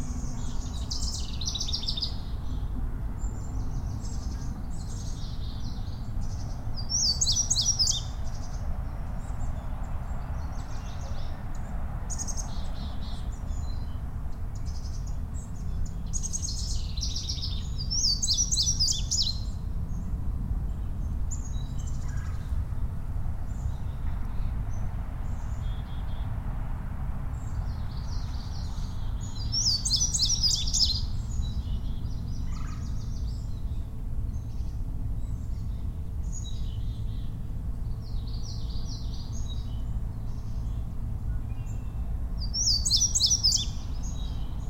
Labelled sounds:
Indigo Bunting (Passerina cyanea)
- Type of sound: song